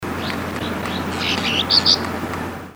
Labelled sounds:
White-winged Swallow (Tachycineta albiventer)
- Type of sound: call
- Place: São Gabriel da Cachoeira, Amazonas, Brazil
- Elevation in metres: 70
- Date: 1998-12-19 15:30
- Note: single bird perched on an old wooden bridge over rocks in Rio Negro, in front of hotel